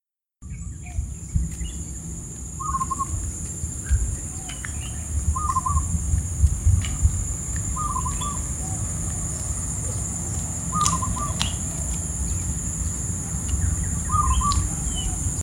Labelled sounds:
Zebra Dove (Geopelia striata)
- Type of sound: song
- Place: Sibu Lake Garden, Bahagian Sibu, Sarawak, Malaysia
- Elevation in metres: 10
- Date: 2018-12-12 07:19
- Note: Bird was perched on a bare branch of a small tree